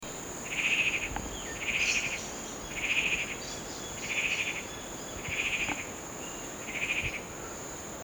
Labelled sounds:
Solomons Cuckooshrike (Edolisoma holopolium)
- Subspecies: holopolium
- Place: Vundutara-Pavora River, Choisul, Solomon Islands
- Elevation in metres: 50